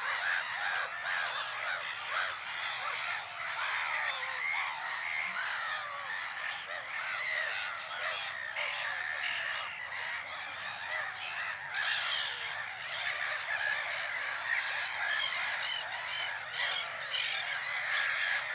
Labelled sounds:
Black-headed Gull (Chroicocephalus ridibundus)